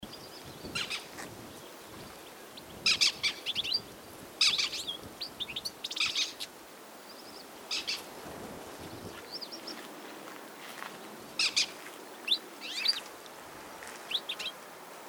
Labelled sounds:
Lesser Kestrel (Falco naumanni)
- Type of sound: call
- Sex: female, male
- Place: Tierra de Campos (near Otero de Sariegos), Zamora, Castilla y León, Spain
- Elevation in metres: 700
- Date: 2022-03-31 14:29